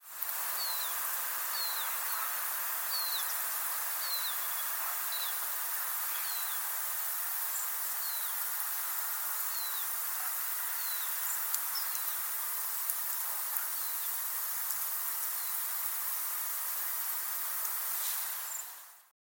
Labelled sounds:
Eurasian Siskin (Spinus spinus)
- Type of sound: flight call
- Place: Traseiras do Centro de Saúde de Infias, São Vicente, Braga, Portugal
- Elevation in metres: 180
- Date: 2021-11-11 11:17